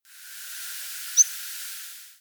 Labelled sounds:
Black Redstart (Phoenicurus ochruros)
- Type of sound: call
- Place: Tychy Hetmańska (near Tychy), Tychy, śląskie, Poland
- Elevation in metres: 260
- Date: 2019-04-05 04:50
- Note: Nocturnal recording in the city, high pass filter 2500 Hz, ZOOM H1